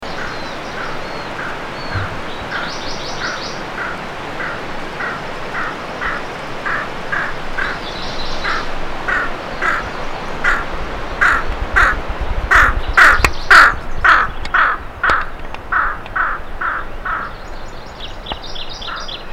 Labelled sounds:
Large-billed Crow (Corvus macrorhynchos)
- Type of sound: flight call
- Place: Foping Nature Reserve, Qinling Mountains, Shaanxi, China
- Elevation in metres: 1500
- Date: 2012-05-24 08:00